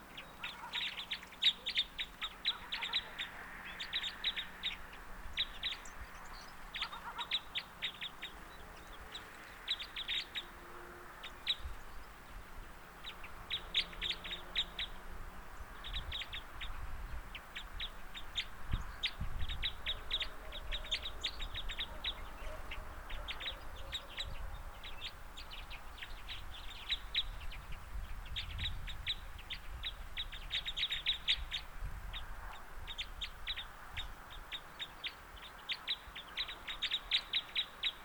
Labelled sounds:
Red Crossbill (Loxia curvirostra)